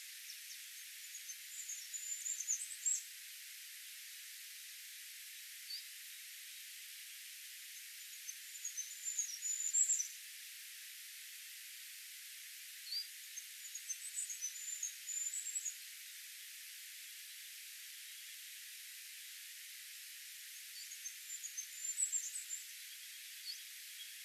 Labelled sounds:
Goldcrest (Regulus regulus)
- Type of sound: song